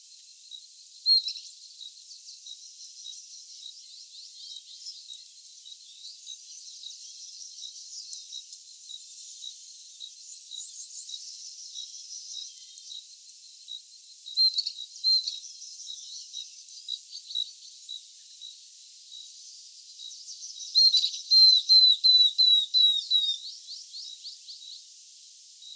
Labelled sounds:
Northern Beardless Tyrannulet (Camptostoma imberbe)
- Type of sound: call, song
- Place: Minas, San Miguel Tilquiápam, Oaxaca, Mexico
- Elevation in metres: 1600
- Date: 2021-07-29 09:00